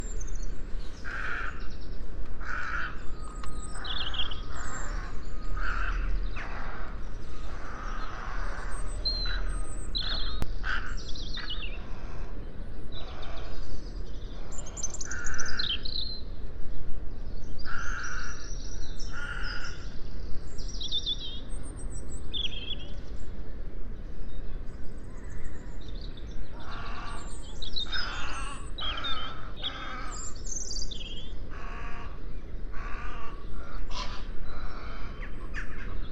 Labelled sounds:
Little Egret (Egretta garzetta)
- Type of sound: call
- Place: Ladys Island Chruch (near Our lady's Island), Wexford, County Wexford, Ireland
- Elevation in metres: 10
- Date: 2022-03-19 19:00